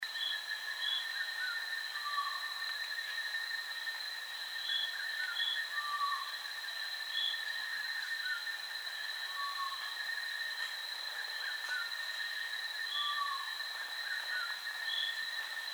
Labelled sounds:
Red-chested Owlet (Glaucidium tephronotum)
- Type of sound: call
- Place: Kanyanchu, Kibale Forest, Uganda
- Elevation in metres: 1400
- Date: 2015-03-05 05:40